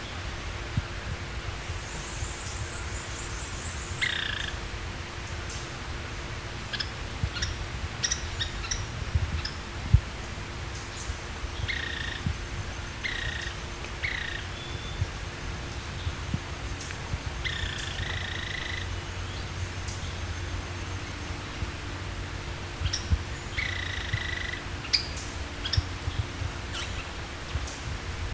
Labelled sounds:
Yellow Tyrannulet (Capsiempis flaveola)
- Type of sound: call